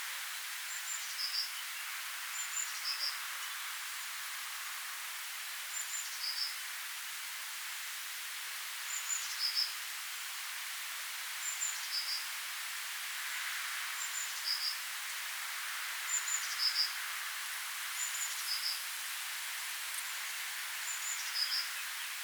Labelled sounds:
Eurasian Blue Tit (Cyanistes caeruleus)
- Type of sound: song